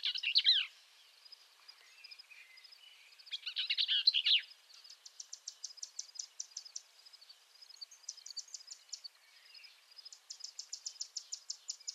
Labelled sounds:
Bell's Vireo (Vireo bellii)
- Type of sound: song